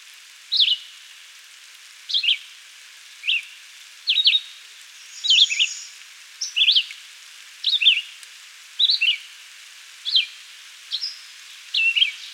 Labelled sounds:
Red-eyed Vireo (Vireo olivaceus)
- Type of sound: song